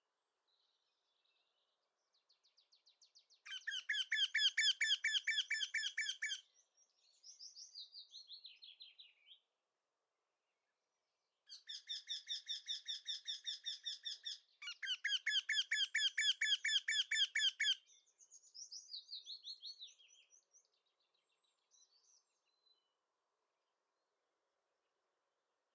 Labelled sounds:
Eurasian Wryneck (Jynx torquilla)